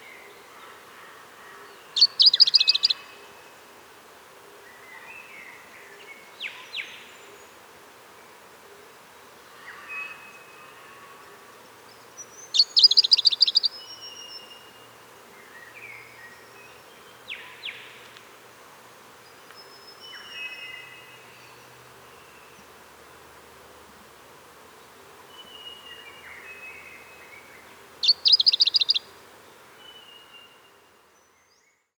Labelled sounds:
Pink Robin (Petroica rodinogaster)
- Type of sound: song